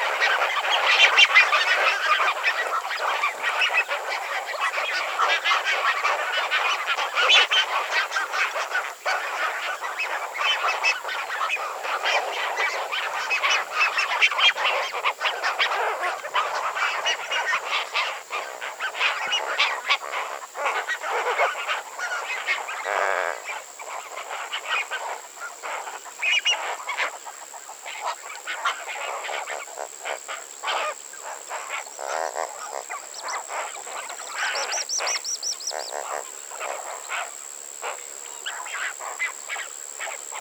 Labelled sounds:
Lesser Flamingo (Phoeniconaias minor)
- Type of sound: call